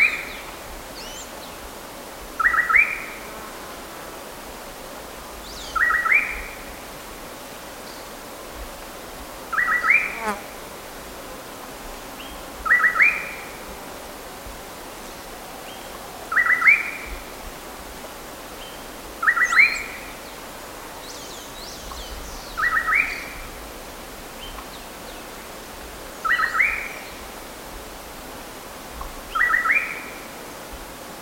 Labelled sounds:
Fülleborn's Boubou (Laniarius fuelleborni)
- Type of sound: call